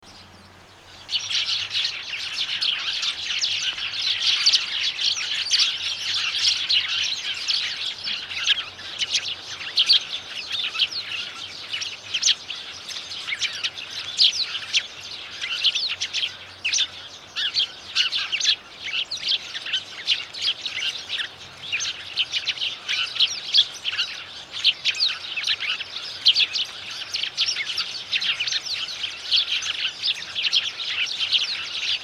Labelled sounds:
Eurasian Tree Sparrow (Passer montanus)
- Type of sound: call
- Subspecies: saturatus
- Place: Tsurui, Hokkaido, Japan
- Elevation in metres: 40
- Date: 2013-12-30 13:00
- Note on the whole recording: natural vocalizations; calls from a flock of at least 100 birds perched in a large brush pile adjacent to a barn and agricultural fields